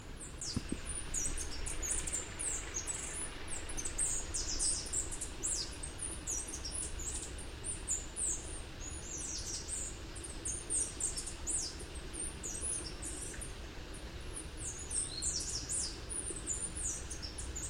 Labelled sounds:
Green-striped Brushfinch (Arremon virenticeps)
- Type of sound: song
- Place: Mex DF entrance Desierto de los Leones, Mexico
- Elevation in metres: 2900
- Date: 2015-06-10 08:30